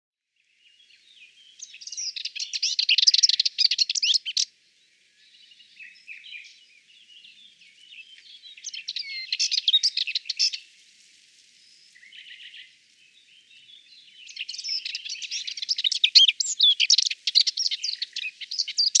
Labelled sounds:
Subalpine Warbler (Sylvia cantillans)
- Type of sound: call, song
- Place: Le Chaffaut-Saint-Jurson, Alpes-de-Haute-Provence, Provence-Alpes-Côte d'Azur, France
- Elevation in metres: 550
- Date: 2011-05-16